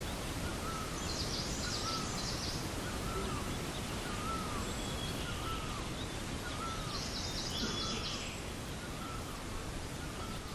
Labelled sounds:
Blyth's Leaf Warbler (Phylloscopus reguloides)
- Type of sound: song
- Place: Sapa Botanical Gardens, Vietnam
- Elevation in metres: 1600
- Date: 2009-04-06 07:30